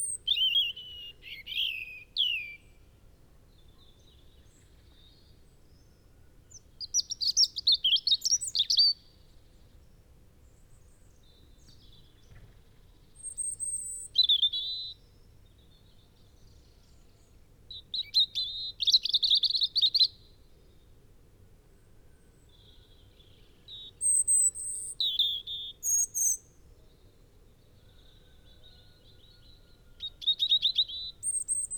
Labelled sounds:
European Robin (Erithacus rubecula)
- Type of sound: song